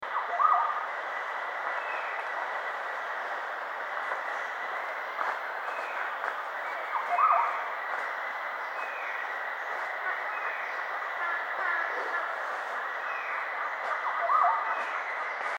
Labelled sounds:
Green-headed Oriole (Oriolus chlorocephalus)
- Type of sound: song
- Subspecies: amani
- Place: Uluguru Mts. Above Tegetero Mission, Tanzania
- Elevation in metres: 1100
- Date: 2017-10-12 09:48